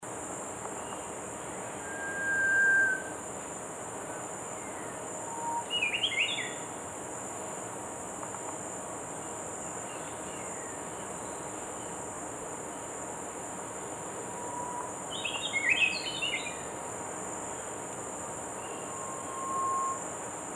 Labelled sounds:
Palau Bush Warbler (Horornis annae)
- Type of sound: song
- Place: Ngarmeduu Bay Conservation Area, Koror, Palau
- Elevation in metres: 10
- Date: 2002-02-03 09:30